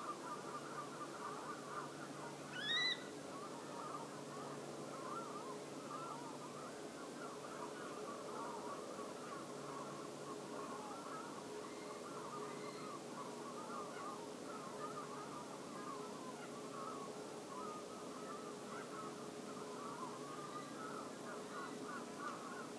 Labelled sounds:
Little Grebe (Tachybaptus ruficollis)